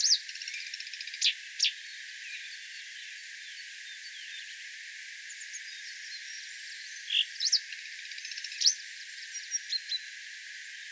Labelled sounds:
Marsh Warbler (Acrocephalus palustris)